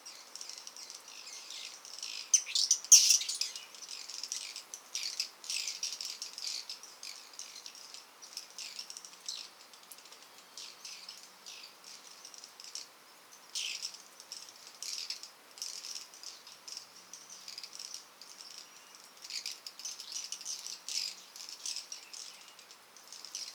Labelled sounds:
Mascarene Swiftlet (Aerodramus francicus)